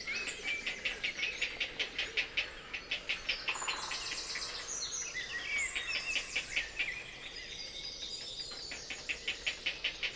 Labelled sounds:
Grey Heron (Ardea cinerea)